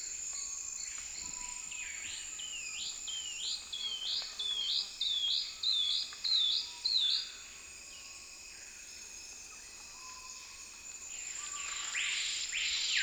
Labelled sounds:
Long-winged Antwren (Myrmotherula longipennis)
- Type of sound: call, song, subsong
- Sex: male
- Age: adult
- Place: 10km West of Nueva Esperanza, Federico Roman, Pando Department, Bolivia
- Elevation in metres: 140
- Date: 2022-10-14 10:21